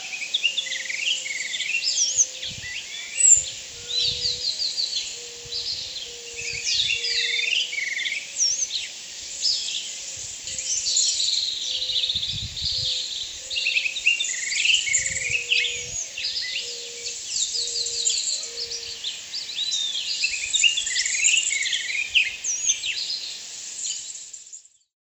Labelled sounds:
Grey Trembler (Cinclocerthia gutturalis)
- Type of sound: song